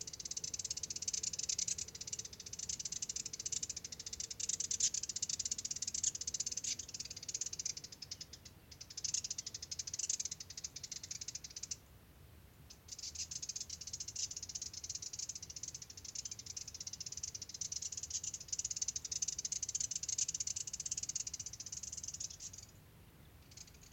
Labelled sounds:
Sardinian Warbler (Curruca melanocephala)
- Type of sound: alarm call